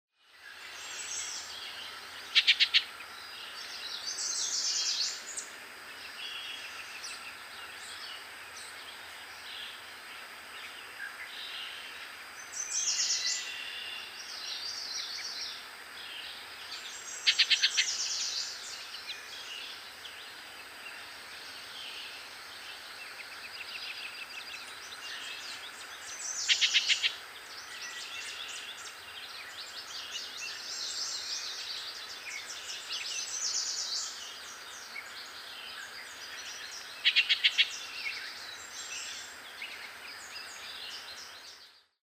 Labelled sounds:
Baltimore Oriole (Icterus galbula)
- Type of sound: call
- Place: Scarborough Marsh, Cumberland Co., Maine, United States
- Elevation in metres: 0
- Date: 2012-05-19 07:20